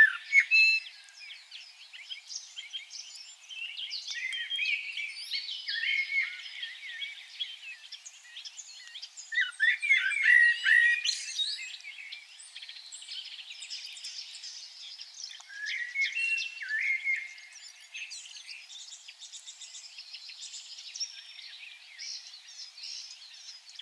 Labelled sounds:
Common Blackbird (Turdus merula)
- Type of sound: song